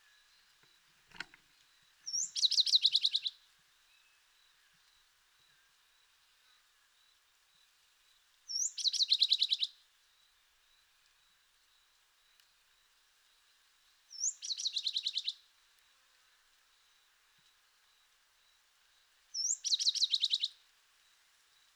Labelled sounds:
Oaxaca Sparrow (Aimophila notosticta)
- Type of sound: song